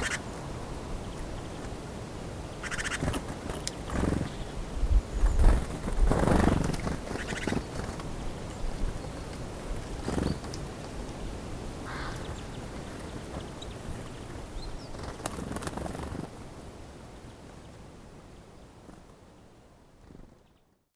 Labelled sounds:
Great Tit (Parus major)